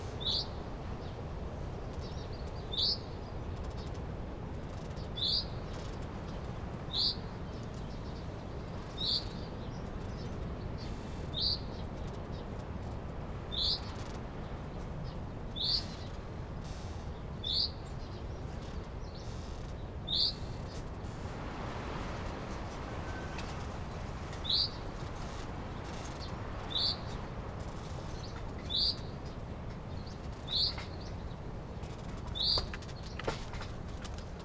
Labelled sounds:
Common Chaffinch (Fringilla coelebs)
- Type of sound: call
- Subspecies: coelebs
- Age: adult
- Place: Ryedale District, (near Helperthorpe), North Yorkshire, England, United Kingdom
- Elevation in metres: 80
- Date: 2020-03-01 07:44
- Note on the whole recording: Chaffinch call ... pre-amped mics in a SASS ... not filtered ... background noise ... taken from extended recording ... rather blustery